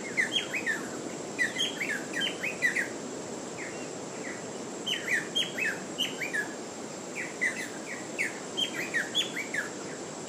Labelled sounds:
Polynesian Wattled Honeyeater (Foulehaio carunculatus)